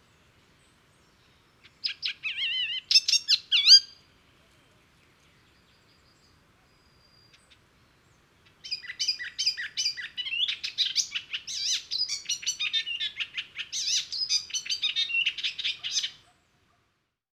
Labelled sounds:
Icterine Warbler (Hippolais icterina)
- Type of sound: song